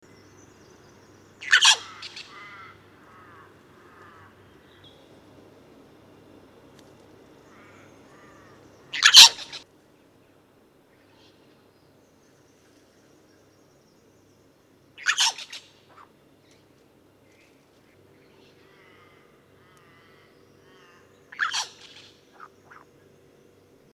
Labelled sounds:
Yellow Wattlebird (Anthochaera paradoxa)
- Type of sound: Call
- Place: Derwent Bridge, Walls of Jerusalem NP Tas, Australia
- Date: 2012-01-04 05:43